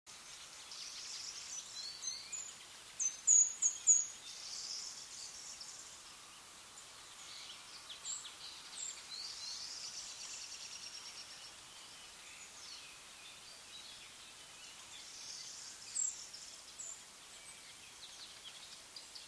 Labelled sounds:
Short-toed Treecreeper (Certhia brachydactyla)